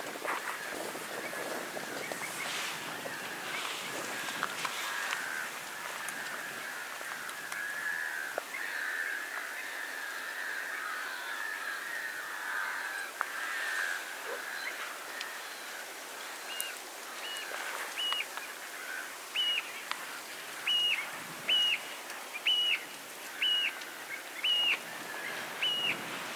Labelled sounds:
Tschudi's Nightjar (Systellura decussata)
- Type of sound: call, song
- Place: Represa Tinajones, Lambayeque, Peru
- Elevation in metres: 190
- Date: 2016-10-05 18:30
- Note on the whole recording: Calls during interaction in flight by two birds in response to playback followed by song from one of the two from unseen ground perch (likely same individual as in XC337257). Arid thorn scrub with columnar cacti after sunset